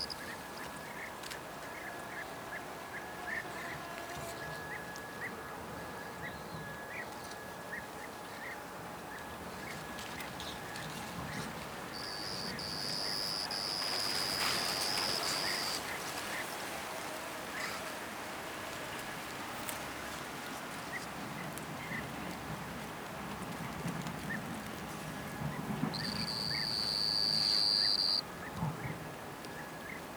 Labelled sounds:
Striped Marsh-cricket (Pteronemobius lineolatus)
- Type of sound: calling song